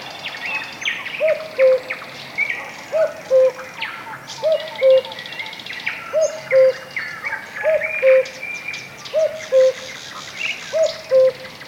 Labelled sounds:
Common Cuckoo (Cuculus canorus)
- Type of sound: song